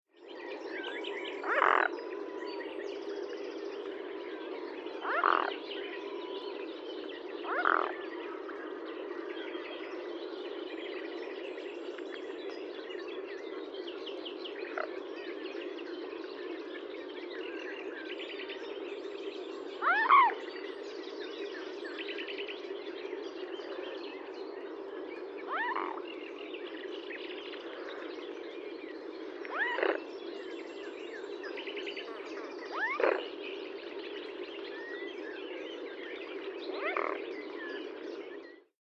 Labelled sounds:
Mute Swan (Cygnus olor)
- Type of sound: call
- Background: Winterkoning)
- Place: De Biesbosch, Noord-Brabant, Netherlands
- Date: 2008-05-10 07:20